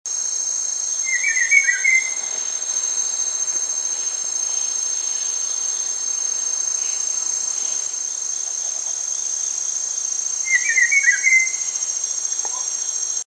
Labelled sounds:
Grey-chested Babbler (Kakamega poliothorax)
- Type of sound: song
- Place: Mubwindi trail, Ruhija, Bwindi Impenetrable Forest, Uganda
- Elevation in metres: 2200
- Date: 2012-09-08 11:00
- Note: Never saw this bird but appeared to be low down or terrestrial in dense undergrowth